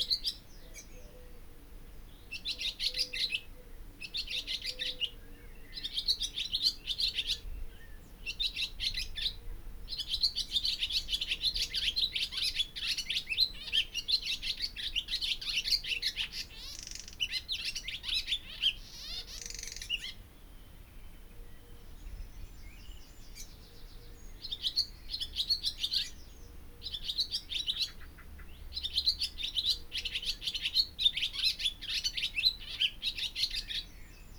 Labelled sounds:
Barn Swallow (Hirundo rustica)
- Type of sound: song